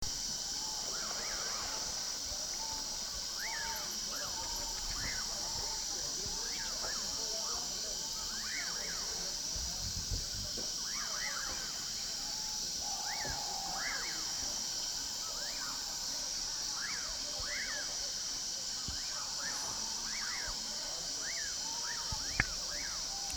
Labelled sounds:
Pauraque (Nyctidromus albicollis)
- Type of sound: song
- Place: Manoel Urbano, Rio Purus, Seringal Oiapoque, Brazil
- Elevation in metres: 200
- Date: 2014-10-01 20:11